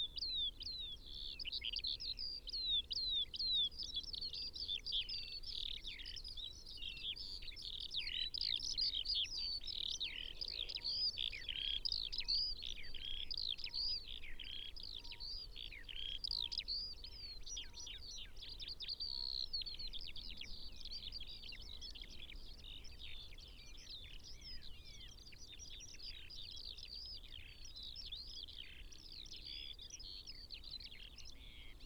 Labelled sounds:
Eurasian Skylark (Alauda arvensis)
- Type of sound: song